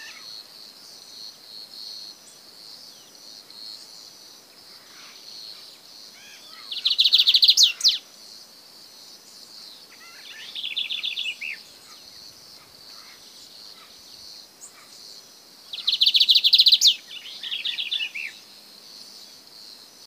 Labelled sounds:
Lined Seedeater (Sporophila lineola)
- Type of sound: song